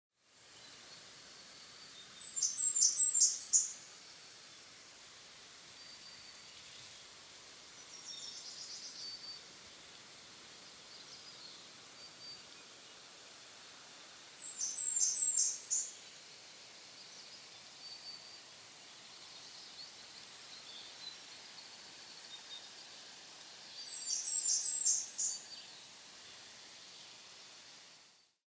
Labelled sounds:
Blackburnian Warbler (Setophaga fusca)
- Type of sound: song
- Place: Appalachian Trail - Saddleback Mountain, Franklin Co, Maine, United States
- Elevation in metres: 800
- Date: 2012-05-26 08:55